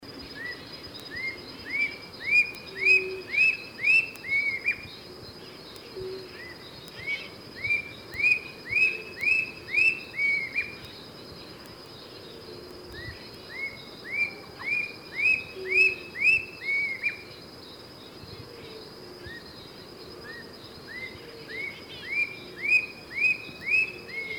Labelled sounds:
Ochraceous Attila (Attila torridus)
- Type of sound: call, song
- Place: Loja: Celica mts: E Alamor: Tierra Colorada, Ecuador
- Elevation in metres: 1650
- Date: 1991-02-10 07:45